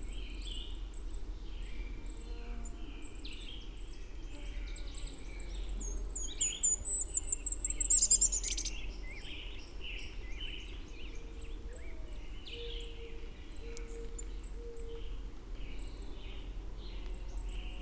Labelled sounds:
Golden-crowned Kinglet (Regulus satrapa)
- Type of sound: song